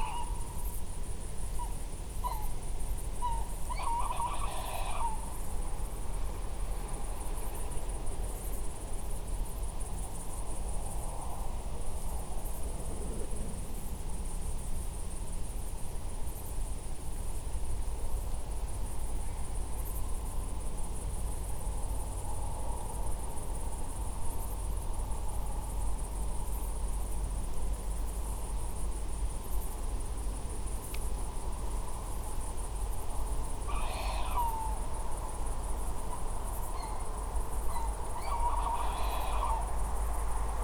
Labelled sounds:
Tawny Owl (Strix aluco)